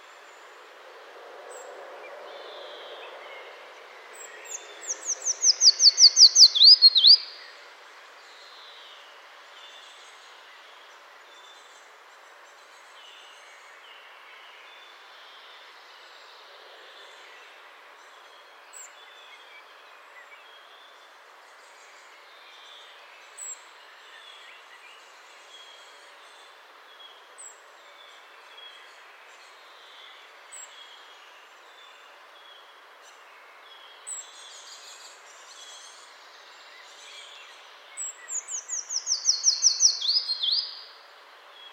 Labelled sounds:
Red-breasted Flycatcher (Ficedula parva)
- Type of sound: song